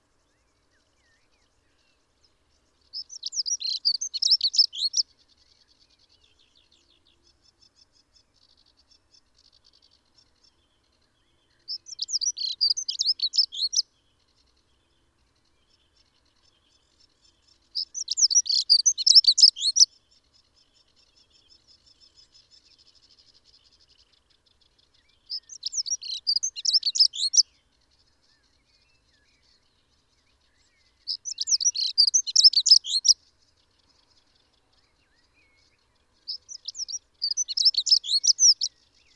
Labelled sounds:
Dunnock (Prunella modularis)
- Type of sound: song